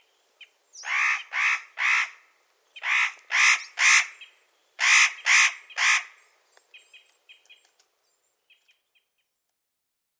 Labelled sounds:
Spotted Nutcracker (Nucifraga caryocatactes)
- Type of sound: call
- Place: Grünenbergpass, Bern, Switzerland
- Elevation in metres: 1600
- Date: 2016-12-07 10:30